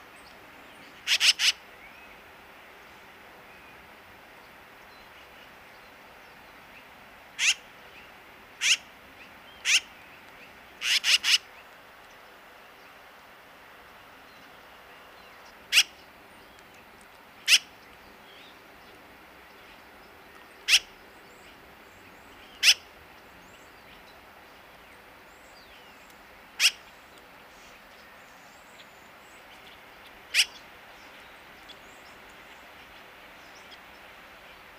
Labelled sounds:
Yellow-billed Magpie (Pica nuttalli)
- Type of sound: call